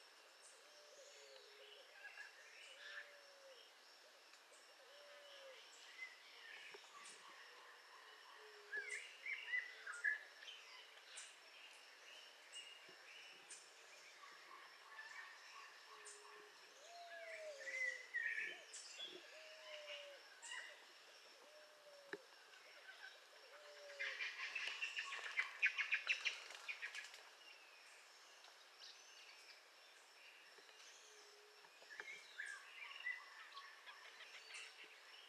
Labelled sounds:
Rufous-backed Thrush (Turdus rufopalliatus)